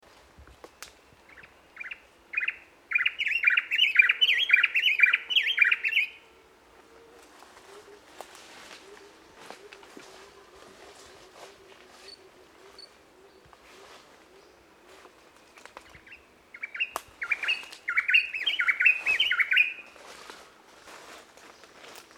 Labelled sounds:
Grey Wren (Cantorchilus griseus)
- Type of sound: song
- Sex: female, male
- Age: adult
- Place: Rio Javarí, AM. Reserva Natural Palmarí, Brazil
- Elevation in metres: 80
- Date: 2020-09-20 10:30